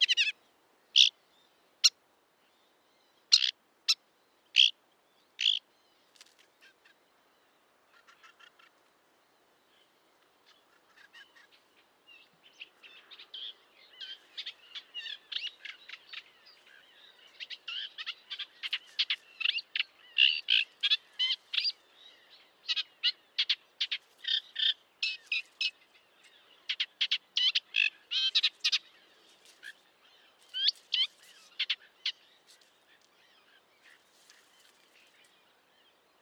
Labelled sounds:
Eurasian Reed Warbler (Acrocephalus scirpaceus)
- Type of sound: subsong